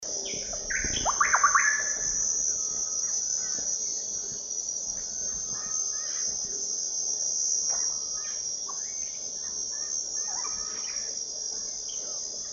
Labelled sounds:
Eastern Nicator (Nicator gularis)
- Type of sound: call
- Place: South Luangwa National Park Mushilashi, Zambia
- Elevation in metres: 510
- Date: 2003-12-03 05:30